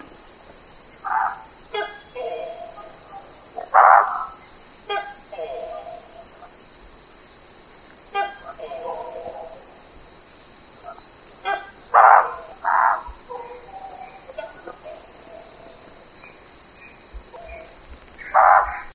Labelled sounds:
Moluccan Scops Owl (Otus magicus)